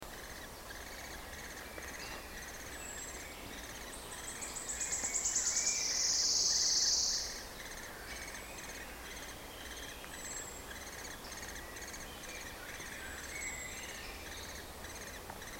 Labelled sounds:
Wood Warbler (Phylloscopus sibilatrix)
- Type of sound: song
- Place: Vierhouterbosch, Vierhouten, Veluwe, Gelderland, Netherlands
- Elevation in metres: 50
- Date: 2016-05-19 15:10
- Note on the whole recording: Bird in a patch of mature mixed deciduous forest. In the background, you hear the incessant begging calls of a nest of great spotted woodpeckers, about 5 meters up in an oak. Recorded with internal microphone of Edirol R09-HR